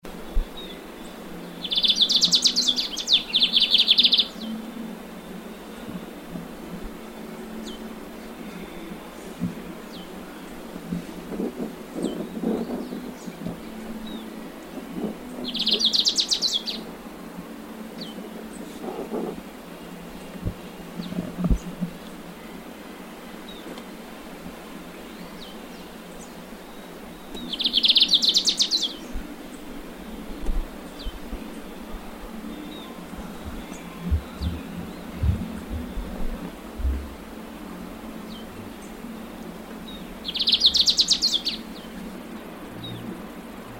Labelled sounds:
Lined Seedeater (Sporophila lineola)
- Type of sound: song
- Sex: male
- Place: Extrema, Minas Gerais, Brazil
- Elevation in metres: 1100
- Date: 2011-01-27 16:30